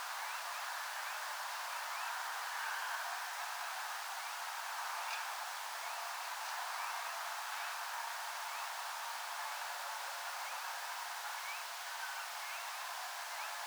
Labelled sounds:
Red Knot (Calidris canutus)